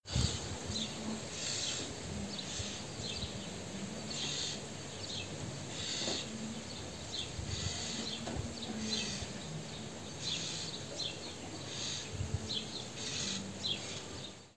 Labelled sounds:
Spotless Starling (Sturnus unicolor)
- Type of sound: alarm call
- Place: Cuenca Alta del Manzanares (near Soto del Real), Madrid, Comunidad de Madrid, Spain
- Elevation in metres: 950
- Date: 2020-05-16 13:52
- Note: Disputa entre tres ejemplares.Grabado en urbanización de baja densidad de población con abundante arbolado. Grabación amplificada